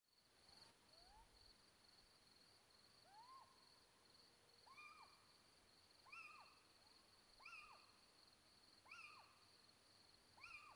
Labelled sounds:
Little Owl (Athene noctua)
- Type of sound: call, song
- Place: Baden-Württemberg (near Ofterdingen), Tübingen, Baden-Württemberg, Germany
- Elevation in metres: 480
- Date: 2017-05-29 00:00